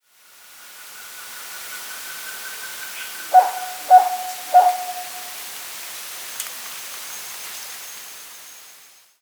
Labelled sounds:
Sungrebe (Heliornis fulica)
- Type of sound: song
- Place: Crique Trois-Rois, French Guiana
- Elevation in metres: 10
- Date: 2020-06-24 09:00